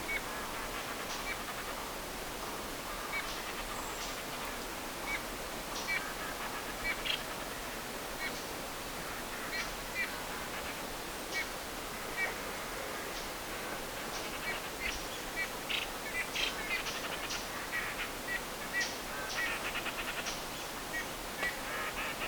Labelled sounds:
Tanzanian Illadopsis (Illadopsis distans)
- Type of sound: call